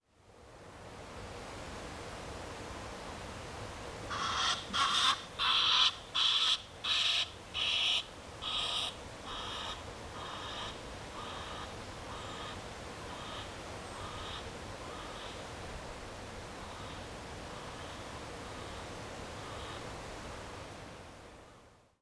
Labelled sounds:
Egyptian Goose (Alopochen aegyptiaca)
- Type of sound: flight call
- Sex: female, male
- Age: adult
- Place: King's Lynn and West Norfolk District (near Bawsey), Norfolk, England, United Kingdom
- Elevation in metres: 10
- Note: Flying over stationary mic, doppler effect